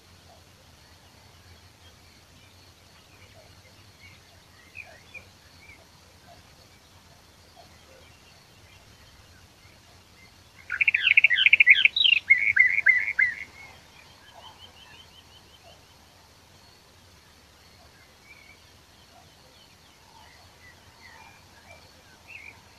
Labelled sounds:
Eastern Orphean Warbler (Curruca crassirostris)
- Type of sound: song